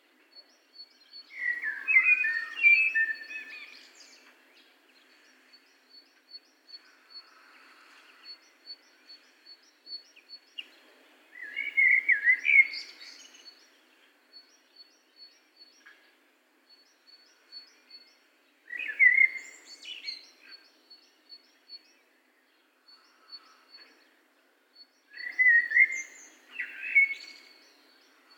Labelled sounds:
Common Blackbird (Turdus merula)
- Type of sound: song